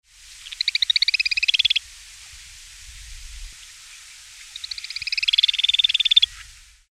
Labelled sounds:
Buff-breasted Earthcreeper (Upucerthia validirostris)
- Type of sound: song
- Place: PN Lauca, XV Region, Chile
- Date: 2004-11-15